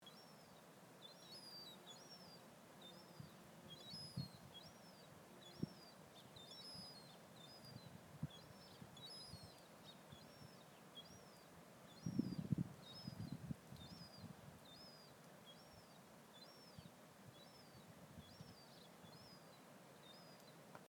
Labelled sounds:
European Herring Gull (Larus argentatus)
- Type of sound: begging call
- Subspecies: argenteus
- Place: Bound Skerries Seafoods (near West Isle), Shetland Islands, Scotland, United Kingdom
- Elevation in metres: 0
- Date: 2019-08-23 12:30